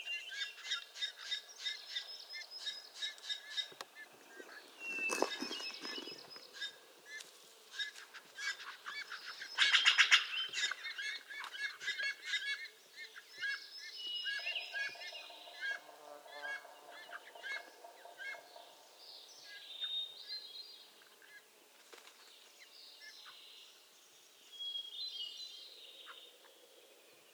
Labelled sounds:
Steller's Jay (Cyanocitta stelleri)
- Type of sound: call